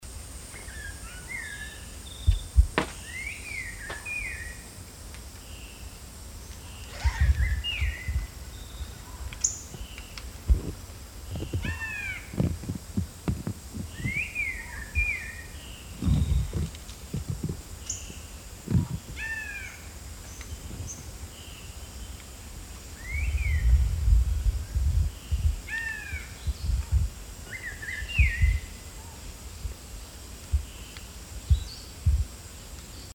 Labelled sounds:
Slate-colored Grosbeak (Saltator grossus)
- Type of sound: song
- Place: La Tirimbina Biological Station, La Virgen de Sarapiqui, Heredia, Costa Rica
- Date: 2007-02-26 9:06